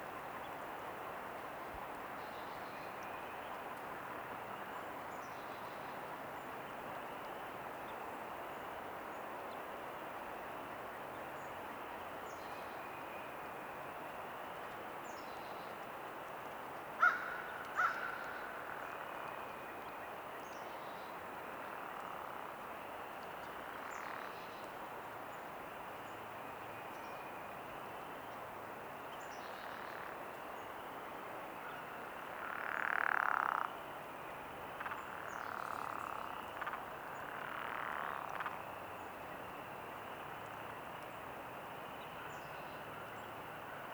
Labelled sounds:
Pickerel Frog (Lithobates palustris)
- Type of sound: advertisement call
- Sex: male
- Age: adult
- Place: GWNF, Bealer's Ferry Pond, Page County, Virginia, United States
- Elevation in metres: 200
- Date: 2024-03-28 11:31